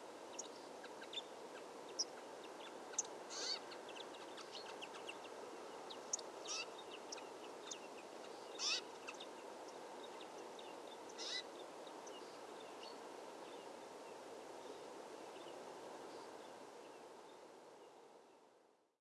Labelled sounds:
Red Crossbill (Loxia curvirostra)